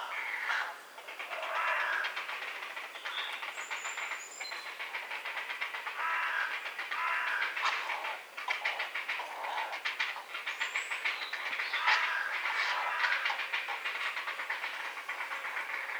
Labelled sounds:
Grey Heron (Ardea cinerea)
- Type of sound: begging call